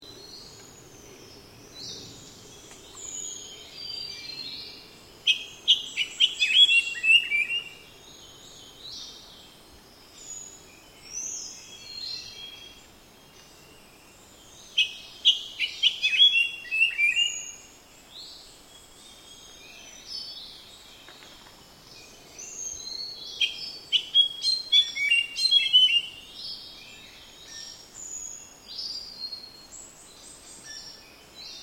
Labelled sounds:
Visayan Bulbul (Hypsipetes guimarasensis)
- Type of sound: song
- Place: Negros; Patag, Philippines
- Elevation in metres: 830
- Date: 2010-05-16
- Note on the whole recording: Previously published on AVoCet as AV10793. Certainty: 100%. ID determined by: not specifically indicated; recordist normally sees birds recorded and indicates if any question. GPS: recordist's estimate